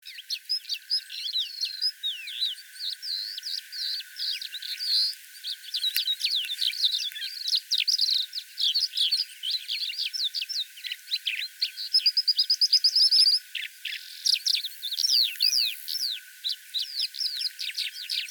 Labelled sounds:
White-winged Lark (Alauda leucoptera)
- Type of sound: song
- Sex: male
- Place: Yrgyz District, Aktobe, Kazakhstan
- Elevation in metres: 120
- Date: 2014-05-17 06:30